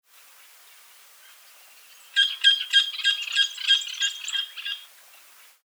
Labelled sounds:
Nubian Woodpecker (Campethera nubica)
- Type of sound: flight call
- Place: Mweya, Queen Elizabeth National Park, Kasese, Western Region, Uganda
- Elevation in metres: 950
- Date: 2015-03-03 12:15
- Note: See XC252766. Habitat: accacia savanna